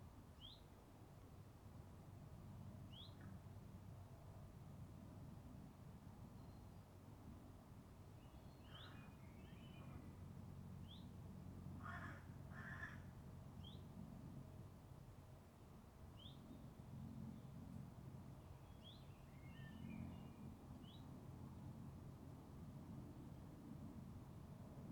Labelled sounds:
Carrion Crow (Corvus corone)
- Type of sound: call